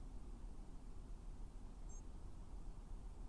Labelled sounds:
Spotted Flycatcher (Muscicapa striata)
- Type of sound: call, flight call, nocturnal flight call
- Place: Filey, North Yorkshire, England, United Kingdom
- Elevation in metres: 40
- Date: 2021-05-09 23:10